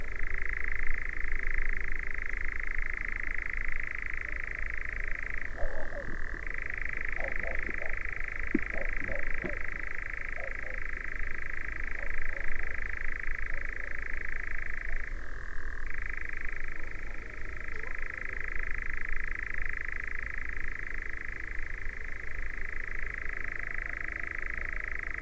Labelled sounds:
European Nightjar (Caprimulgus europaeus)
- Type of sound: song
- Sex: male
- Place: Bernissart, Hainaut, Wallonie, Belgium
- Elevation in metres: 20
- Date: 2020-05-30 22:15
- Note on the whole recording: Second male of the area. Due to fact this specie is endangered in Wallonia, to avoid disturbances, the location of the recording is not correct (this my my home, not far from the recording). For the correct location for conservation or scientific purposes, contact me in order to get the coordinates. Unedited recording. Telinga Pro 5 and Mixpre3